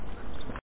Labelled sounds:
Snow Bunting (Plectrophenax nivalis)
- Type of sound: flight call
- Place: Carolles, Manche, Normandie, France
- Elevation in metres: 40
- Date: 2019-10-30 09:30
- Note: En migration active